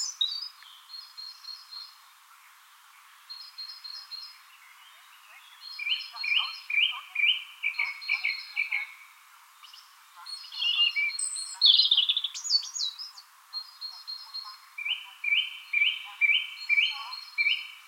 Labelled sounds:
Song Thrush (Turdus philomelos)
- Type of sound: song